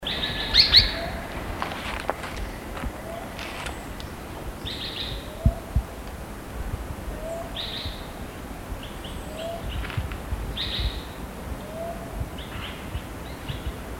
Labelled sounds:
Australian Logrunner (Orthonyx temminckii)
- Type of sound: call
- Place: Queensland: Brisbane Forest Park, ca. 20 km W Brisbane, Australia
- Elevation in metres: 130
- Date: 2006-11-17 13:55
- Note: Tape ref. A 325-330